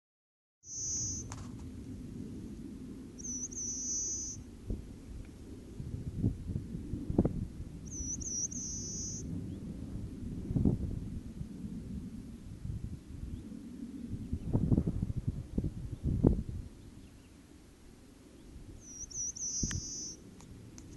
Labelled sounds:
Pale Rockfinch (Carpospiza brachydactyla)
- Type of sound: song
- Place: Ramat Negev Regional Council, Southern District, Israel
- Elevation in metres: 550
- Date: 2013-03-13 09:45
- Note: Unusual song, di- or tri-sylabilic